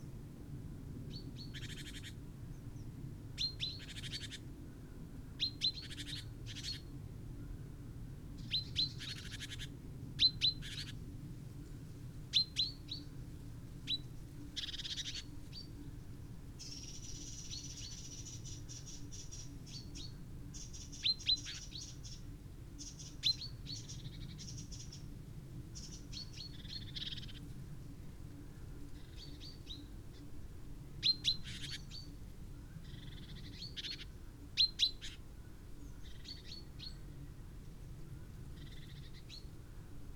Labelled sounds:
Great Tit (Parus major)
- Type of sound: call, song
- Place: Ryedale District (near Weaverthorpe), North Yorkshire, England, United Kingdom
- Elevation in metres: 110
- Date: 2015-08-22 08:29